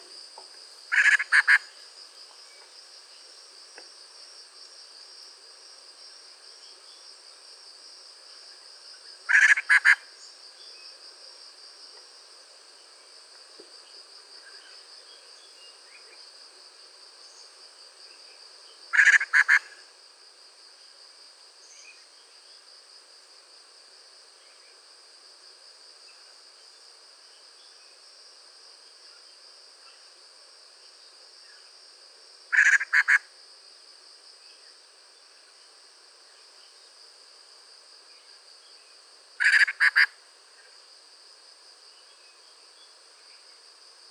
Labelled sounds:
Grey Treepie (Dendrocitta formosae)
- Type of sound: call
- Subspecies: sinica
- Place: Pak Sha O, Sai Kung District, New Territories, Hong Kong, China
- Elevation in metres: 70
- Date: 2018-10-20 08:00